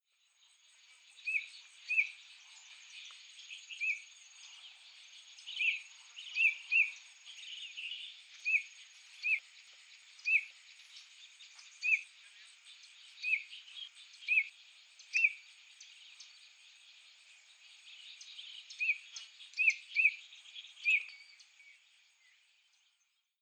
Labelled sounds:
Swallow-tailed Bee-eater (Merops hirundineus)
- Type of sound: call
- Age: adult
- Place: Modou's Bunting Place, Gambia
- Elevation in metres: 30
- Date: 2021-11-26 09:28